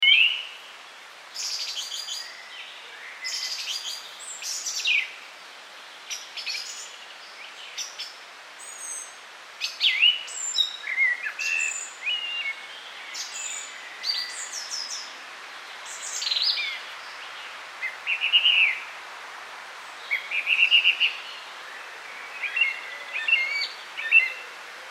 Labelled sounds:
Song Thrush (Turdus philomelos)
- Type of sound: song
- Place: Hasbruch Forest near Hude (Oldenburg), Niedersachsen, Germany
- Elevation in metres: 30
- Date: 2014-06-15 19:59
- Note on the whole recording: Hasbruch Forest, tree top in Forsthaus garden, follows XC216557, continued by XC216559